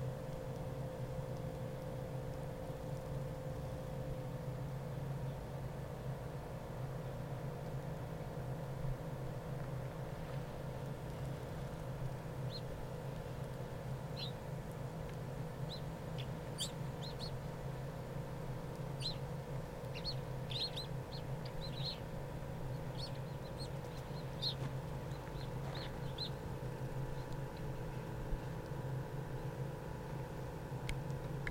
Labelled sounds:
Grey-crowned Rosy Finch (Leucosticte tephrocotis)
- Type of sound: call